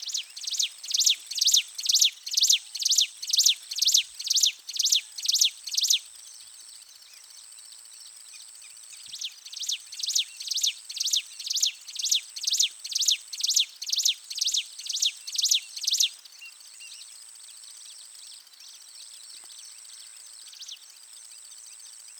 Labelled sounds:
Jungle Prinia (Prinia sylvatica)
- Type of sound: song
- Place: Thippagondanahalli (TG Halli) Reservoir, Bangalore Rural, Karnataka, India
- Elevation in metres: 800
- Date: 2016-07-06 07:00